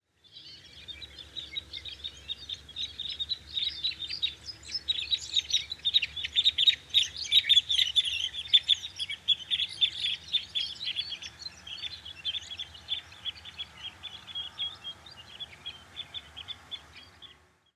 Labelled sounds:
Parrot Crossbill (Loxia pytyopsittacus)
- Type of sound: flight call
- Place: Kåddis, Umeå, Västerbottens län, Sweden
- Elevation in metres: 60
- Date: 2023-10-03 09:00
- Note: SNR 46dB (ISO/ITU). Call type N21